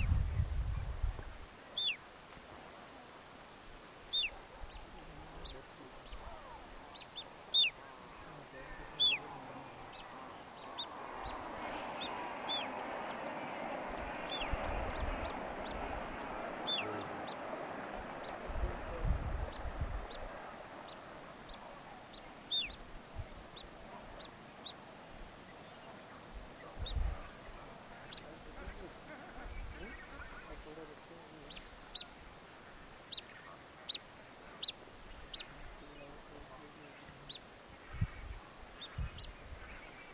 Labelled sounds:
Black-winged Stilt (Himantopus himantopus)
- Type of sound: call
- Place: Nava Talaw/Kharaghoda Tank. Surendranagar, Gujarat, India
- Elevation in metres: 10
- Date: 2019-02-05 19:10